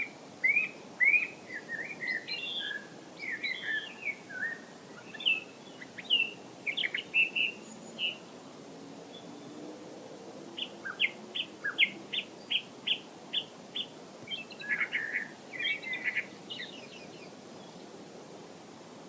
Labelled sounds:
Song Thrush (Turdus philomelos)
- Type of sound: song